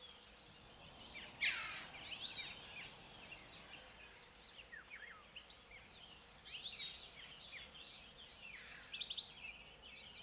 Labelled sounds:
Common Swift (Apus apus)
- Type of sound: flight call